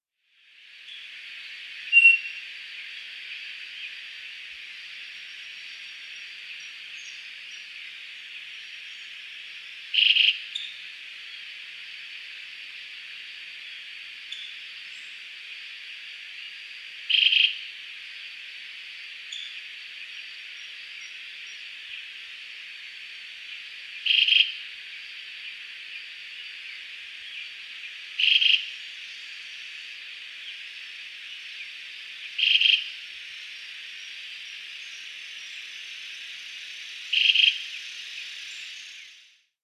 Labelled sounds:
Bronze-green Euphonia (Euphonia mesochrysa)
- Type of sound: call
- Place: Pozuzo area, Pasco, Peru
- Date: 2008-08-04 09:30
- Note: ID certainty 100%. (Archiv. tape 537 side A track 46 seq. A)